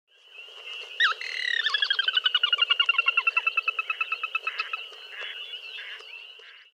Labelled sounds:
Sora (Porzana carolina)
- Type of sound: duet
- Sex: female, male
- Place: Northern Bruce Peninsula, Ontario, Canada
- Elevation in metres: 190
- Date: 2010-05-20